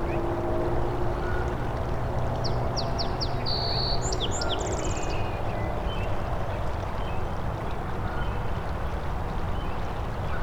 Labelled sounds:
Song Sparrow (Melospiza melodia)
- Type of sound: song